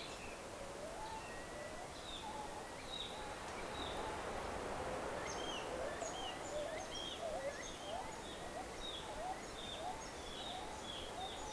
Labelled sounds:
Grey-faced Petrel (Pterodroma gouldi)
- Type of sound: flight call